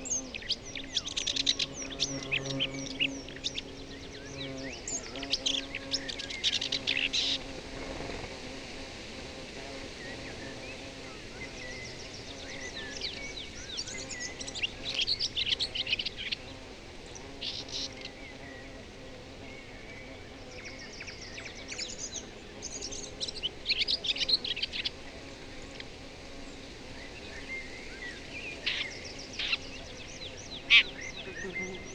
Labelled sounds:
Red-backed Shrike (Lanius collurio)
- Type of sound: song